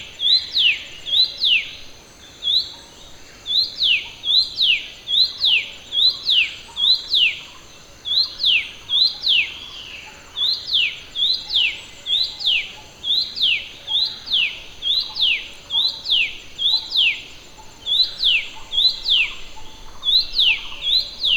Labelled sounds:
Buff-breasted Babbler (Pellorneum tickelli)
- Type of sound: song